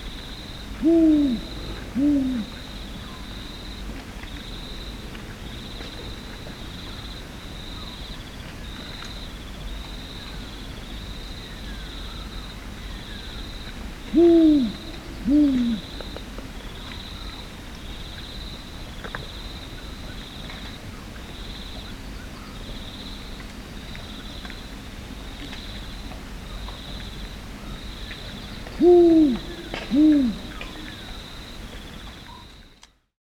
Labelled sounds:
Spotted Eagle-Owl (Bubo africanus)
- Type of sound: song